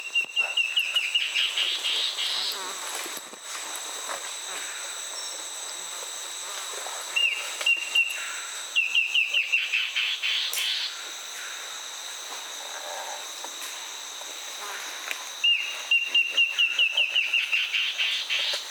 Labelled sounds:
Manicore Warbling Antbird (Hypocnemis rondoni)
- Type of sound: song
- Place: Tabajara, Rondônia, Brazil
- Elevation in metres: 100
- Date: 2022-03-21 09:33
- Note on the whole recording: Terra firme rain forest